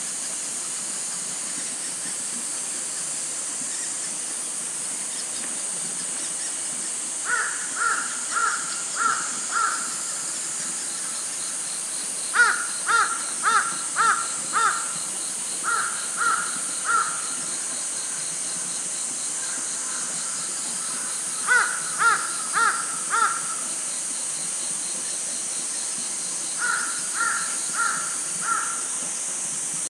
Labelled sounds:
Large-billed Crow (Corvus macrorhynchos)
- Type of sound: call